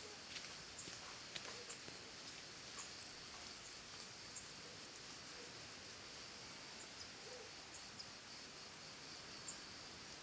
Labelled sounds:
Mediterranean Flycatcher (Muscicapa tyrrhenica)
- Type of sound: call